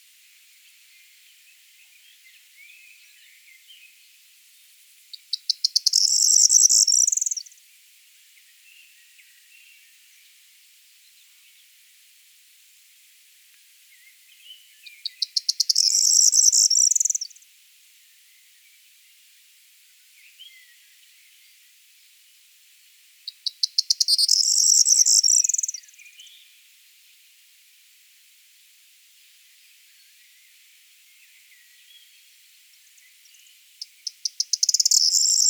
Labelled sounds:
Corn Bunting (Emberiza calandra)
- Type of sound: song